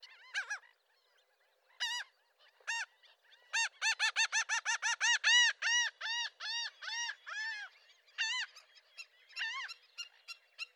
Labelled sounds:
Laughing Gull (Leucophaeus atricilla)
- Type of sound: flight call
- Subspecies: megalopterus
- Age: adult
- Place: Salina, Sinaloa, Mexico
- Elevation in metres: 0
- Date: 2020-06-19 09:00